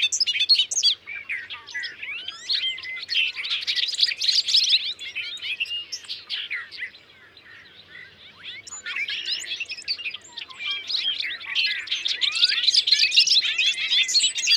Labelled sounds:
Bobolink (Dolichonyx oryzivorus)
- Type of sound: song